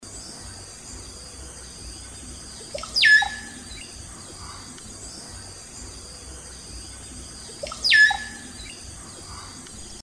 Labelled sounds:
Russet-backed Oropendola (Psarocolius angustifrons)
- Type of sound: song
- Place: Finca San Jorge, Morelia/Caquetá, Colombia
- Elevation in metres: 240
- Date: 2020-07-05 04:30